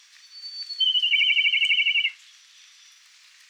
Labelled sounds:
Black Kite (Milvus migrans)
- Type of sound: call
- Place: Galez, Hautes-Pyrénées, Occitanie, France
- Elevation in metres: 460
- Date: 2021-07-07 21:37